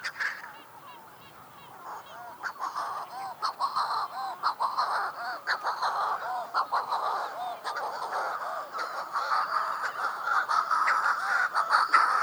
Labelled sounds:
Manx Shearwater (Puffinus puffinus)
- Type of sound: Night flight calling